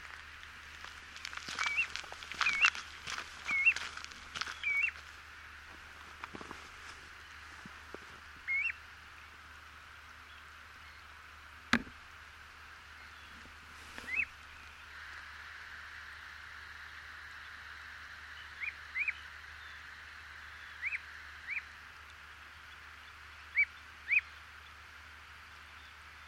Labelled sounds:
Common Ringed Plover (Charadrius hiaticula)